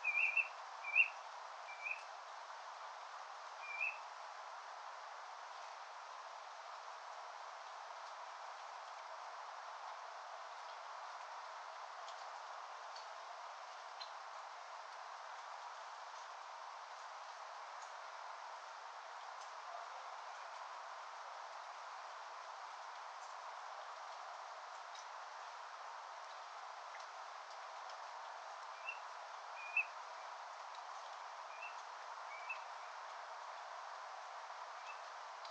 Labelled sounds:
Common Ringed Plover (Charadrius hiaticula)